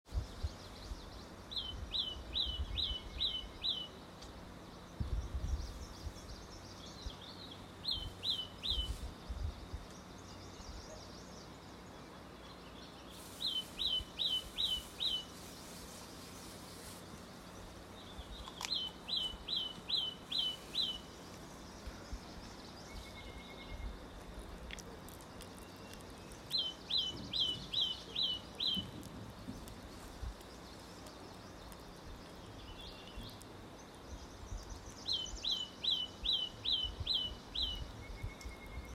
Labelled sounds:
Green-backed Tit (Parus monticolus)
- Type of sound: song
- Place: Yudai Road (general area), Dali, Yunnan, China
- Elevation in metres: 2600
- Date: 2022-04-27 12:10